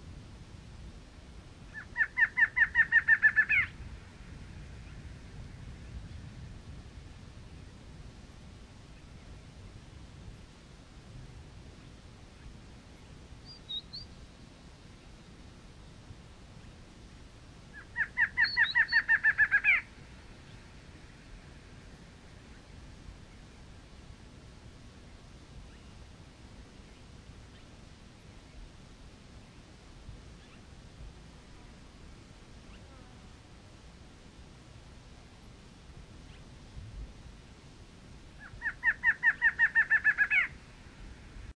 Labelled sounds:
Barred Antshrike (Thamnophilus doliatus)
- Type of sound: song